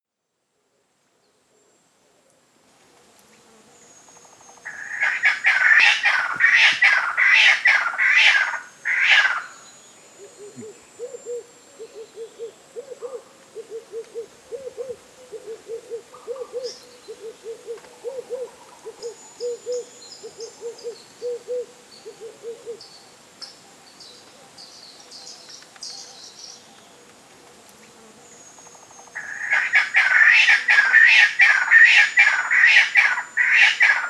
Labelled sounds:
Ahanta Spurfowl (Pternistis ahantensis)
- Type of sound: call
- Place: Kombo East, West Coast Region, Gambia
- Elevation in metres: 10
- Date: 2018-10-20 09:33
- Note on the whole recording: With Ebrima W. Barry and Baks